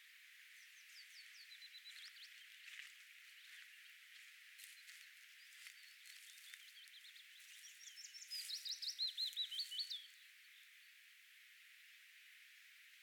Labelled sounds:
Willow Warbler (Phylloscopus trochilus)
- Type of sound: song